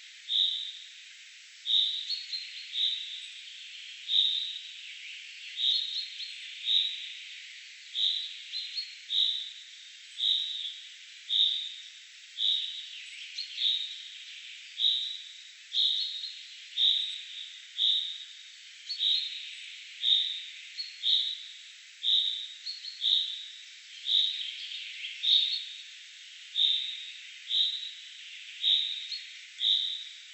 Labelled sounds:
Common Chaffinch (Fringilla coelebs)